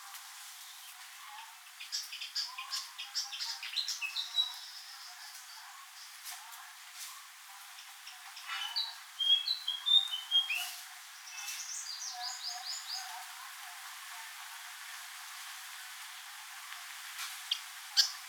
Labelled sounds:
White-spotted Fantail (Rhipidura albogularis)